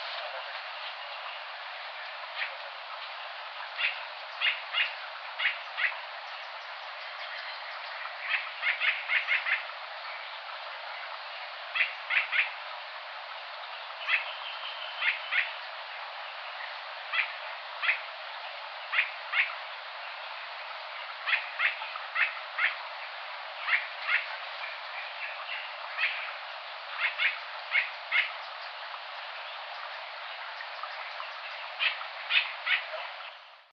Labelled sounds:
Grey-backed Camaroptera (Camaroptera brevicaudata)
- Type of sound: call